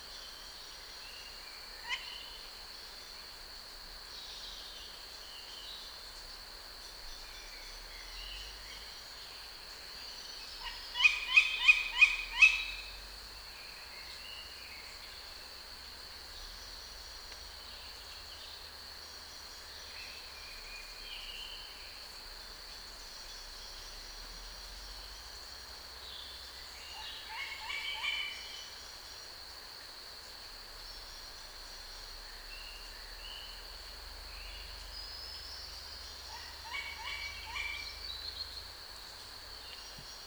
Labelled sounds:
Tawny Owl (Strix aluco)
- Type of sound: call